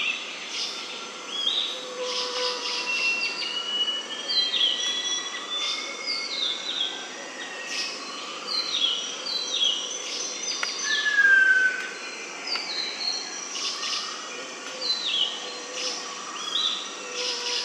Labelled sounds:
Sunda Frogmouth (Batrachostomus cornutus)
- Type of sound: call